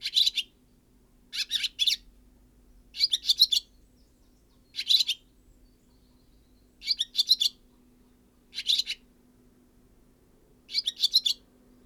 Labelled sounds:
Barn Swallow (Hirundo rustica)
- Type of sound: song